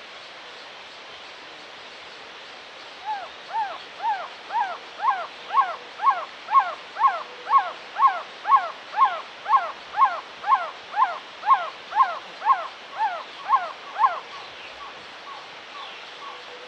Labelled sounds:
Black-tailed Trogon (Trogon melanurus)
- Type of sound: song